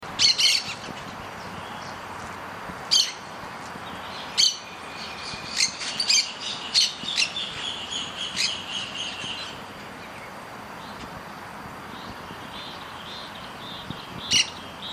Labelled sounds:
Yellow-chevroned Parakeet (Brotogeris chiriri)
- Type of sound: song
- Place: Brasilia, Federal District, Brazil
- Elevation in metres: 1100
- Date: 2013-11-06 10:00